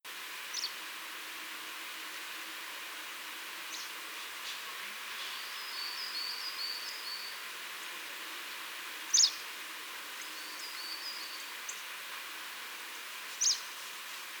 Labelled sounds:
White Wagtail (Motacilla alba)
- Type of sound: call
- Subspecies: baicalensis
- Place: Baikal Ringing Station, Tankhoy, Irkutsk, Russian Federation
- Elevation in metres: 440
- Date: 2018-05-17 10:27